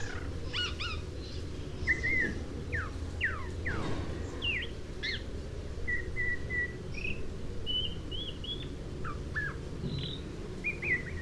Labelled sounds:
Spotted Palm Thrush (Cichladusa guttata)